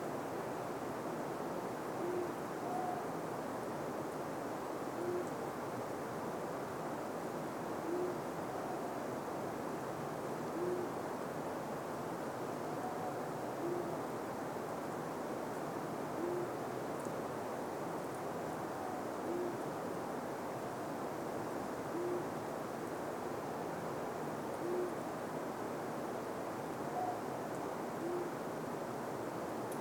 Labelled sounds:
Long-eared Owl (Asio otus)
- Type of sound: song